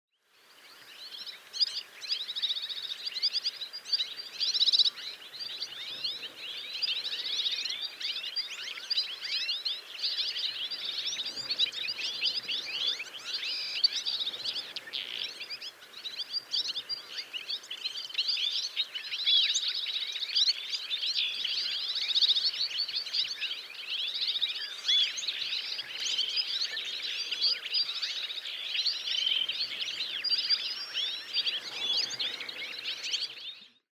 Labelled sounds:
Black-headed Canary (Serinus alario)